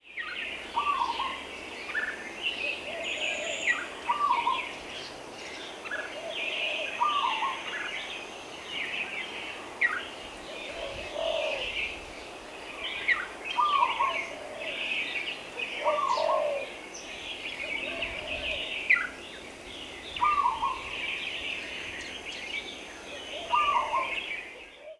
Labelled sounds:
Zebra Dove (Geopelia striata)
- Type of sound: song
- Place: Alexandra Falls Car Park, Black River Gorges National Park, Savanne District, Mauritius
- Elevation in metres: 650
- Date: 2017-10-04 17:20